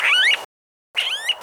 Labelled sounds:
Smooth-billed Ani (Crotophaga ani)
- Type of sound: alarm call
- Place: Cabo Rojo, Llanos Costa, Cabo Rojo, Puerto Rico
- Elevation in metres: 10
- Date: 2012-10-01 11:00
- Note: The shout call is given during periods of intense disturbance from predators or humans. We documented the shout call when perched Red-tailed Hawks, Buteo jamaicensis, were detected by the group and after hawks passed a group. In cases where a hawk flew over or past the group, chlurps were produced (see above). Shouts were also produced by some ani groups during researchers’ nest visits